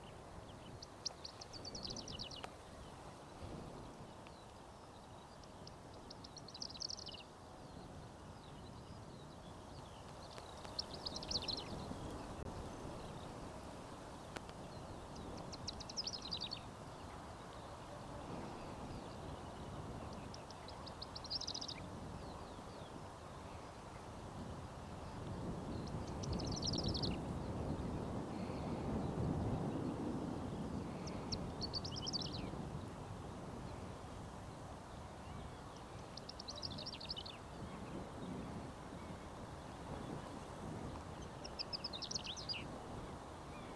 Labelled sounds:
Greater Short-toed Lark (Calandrella brachydactyla)
- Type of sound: song
- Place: Saint-Martin-de-Crau, Bouches-du-Rhone, Provence-Alpes-Côte d'Azur, France
- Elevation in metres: 20
- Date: 2022-05-27 10:30